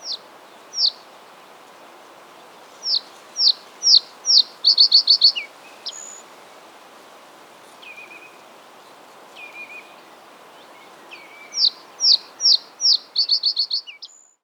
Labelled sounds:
Common Reed Bunting (Emberiza schoeniclus)
- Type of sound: song